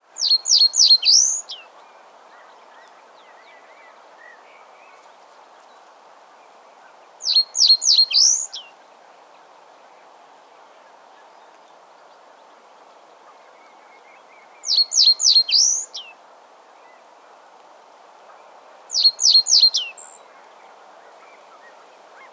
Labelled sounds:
Common Reed Bunting (Emberiza schoeniclus)
- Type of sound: imitation, song
- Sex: male
- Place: Viikki-Vanhankaupunginlahti, Helsinki, Uusimaa, Finland
- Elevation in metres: 0
- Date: 2022-04-29 11:00
- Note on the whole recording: Possibly imitating Bearded Reedling calls at the end of phrases